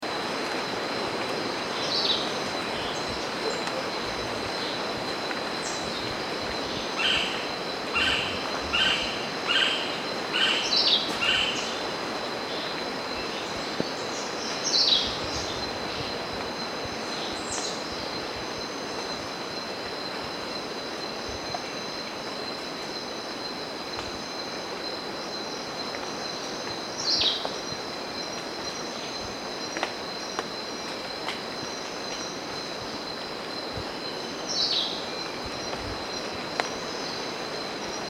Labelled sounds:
Lesser Greenlet (Pachysylvia decurtata)
- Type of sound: song
- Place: Las Heliconias Lodge, Volcan Tenorio, Alajuela, Costa Rica
- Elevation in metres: 550
- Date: 2019-07-17 07:00